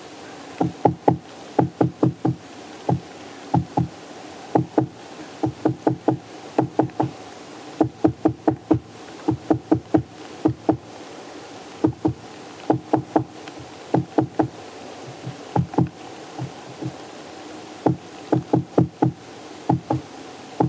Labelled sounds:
Black Woodpecker (Dryocopus martius)
- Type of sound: drumming